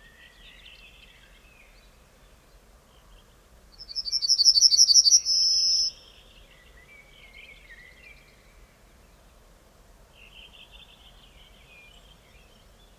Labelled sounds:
Yellowhammer (Emberiza citrinella)
- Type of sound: song